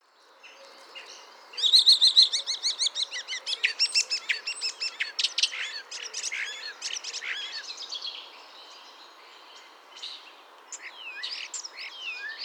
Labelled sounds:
Common Starling (Sturnus vulgaris)
- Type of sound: song
- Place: Borculo, Berkelland, Gelderland, Netherlands
- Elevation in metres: 20
- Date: 2018-03-09 08:30